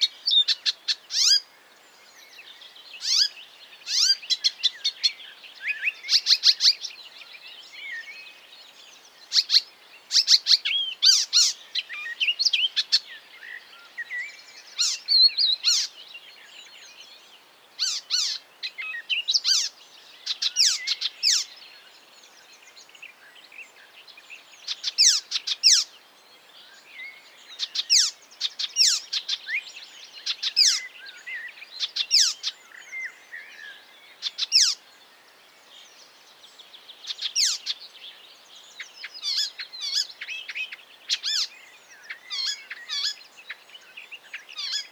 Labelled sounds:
Icterine Warbler (Hippolais icterina)
- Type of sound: song